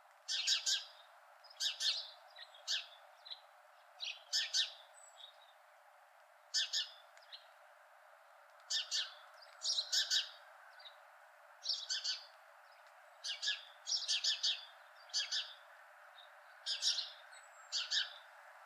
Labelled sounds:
Eurasian Tree Sparrow (Passer montanus)